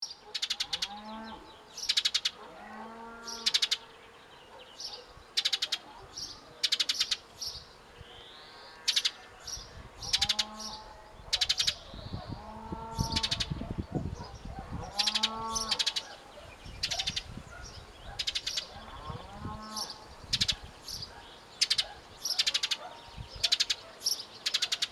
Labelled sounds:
Eurasian Tree Sparrow (Passer montanus)
- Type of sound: song
- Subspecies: montanus
- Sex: male
- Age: adult
- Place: Toky, Pidvolochys'kyi district, Ternopil's'ka oblast, Ukraine
- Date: 2021-05-11 19:15